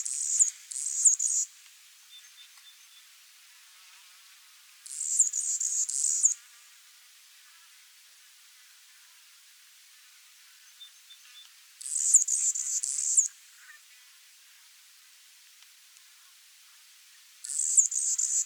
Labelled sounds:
Anna's Hummingbird (Calypte anna)
- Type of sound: song